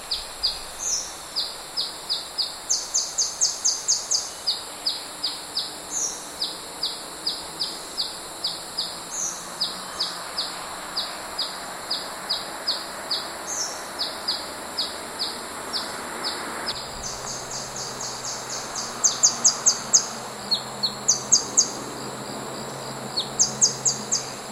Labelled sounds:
Temminck's Sunbird (Aethopyga temminckii)
- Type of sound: call
- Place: Rafflesia Information Centre, Crocker Range, Sabah, Borneo, Malaysia
- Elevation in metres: 1400
- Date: 2013-08-15 09:30